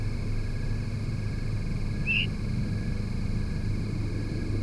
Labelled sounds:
Veery (Catharus fuscescens)
- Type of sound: nocturnal flight call
- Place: Township Of Cavan Monaghan (near Millbrook), Peterborough County, Ontario, Canada
- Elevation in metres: 260
- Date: 2022-08-20 02:30
- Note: Millbrook NFC Station